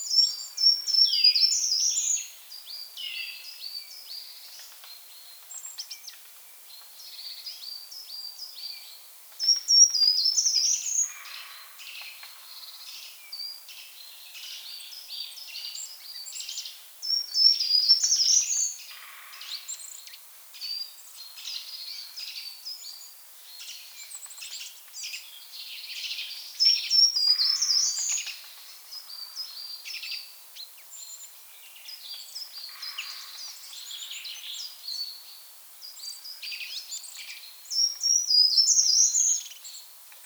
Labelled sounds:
Short-toed Treecreeper (Certhia brachydactyla)